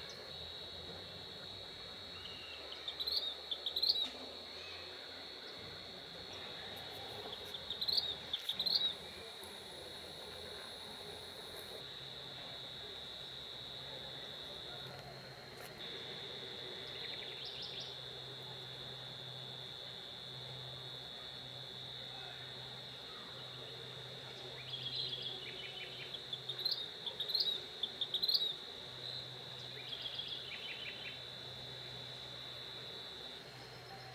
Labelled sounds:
Scarlet Flycatcher (Pyrocephalus rubinus)
- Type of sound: song